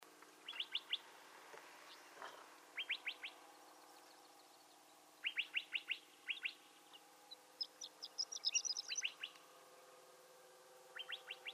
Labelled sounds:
Curve-billed Thrasher (Toxostoma curvirostre)
- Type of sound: call
- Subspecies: palmeri
- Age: adult
- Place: Las Cienegas National Conservation Area (Empire Gulch), Pima County, Arizona, United States
- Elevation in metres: 1400
- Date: 2019-04-09 07:08
- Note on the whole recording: near Empire Gulch